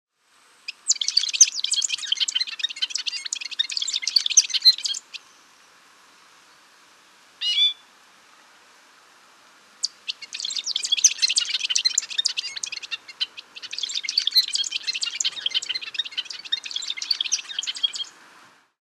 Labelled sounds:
Golden-rumped Euphonia (Chlorophonia cyanocephala)
- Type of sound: song
- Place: Santa Laura pass, Salta, Argentina
- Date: 2013-10-16 10:00